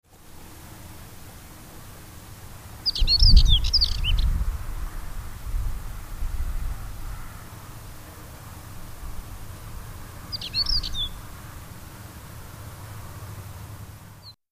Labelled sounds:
Spectacled Warbler (Curruca conspicillata)
- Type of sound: song
- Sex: male
- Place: Barranco de la Torre, Fuerteventura, Spain
- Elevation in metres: 50
- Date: 2008-03-07 11:00